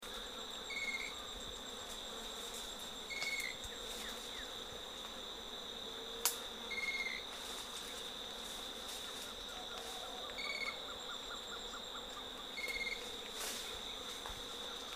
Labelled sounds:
White-bellied Pygmy Tyrant (Myiornis albiventris)
- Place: Quebrada Upaquihua (Tarapoto) San Martin, Peru
- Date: 2009-07-07 9:00